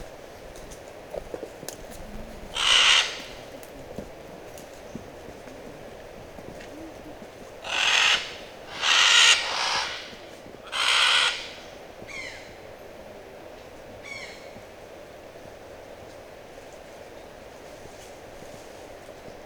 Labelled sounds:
Scarlet Macaw (Ara macao)
- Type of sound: call
- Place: Benito Juárez, Catemaco, Veracruz, Mexico
- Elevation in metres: 440
- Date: 2021-01-09 07:00
- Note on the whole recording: mic parabólico MA1Len 13" en Tascam DR-40X probables individuos reintroducidos